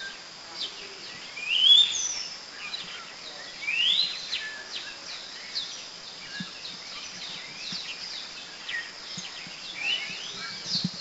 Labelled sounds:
Apo Myna (Goodfellowia miranda)